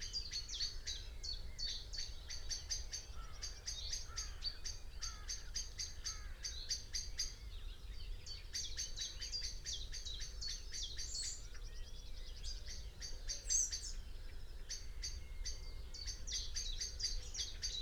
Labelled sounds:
Carrion Crow (Corvus corone)